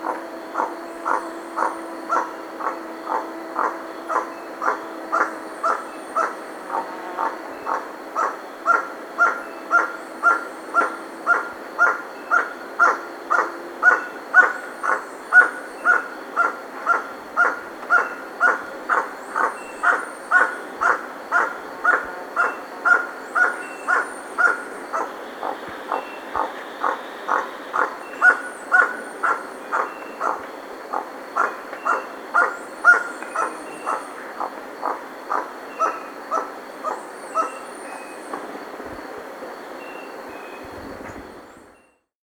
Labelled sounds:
Crimson-rumped Toucanet (Aulacorhynchus haematopygus)
- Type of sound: song